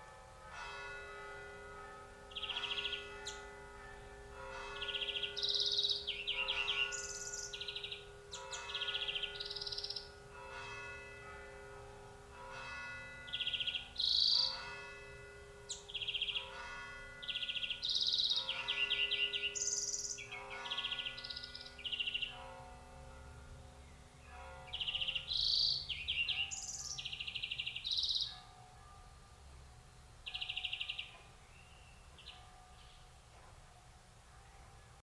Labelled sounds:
European Greenfinch (Chloris chloris)
- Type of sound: song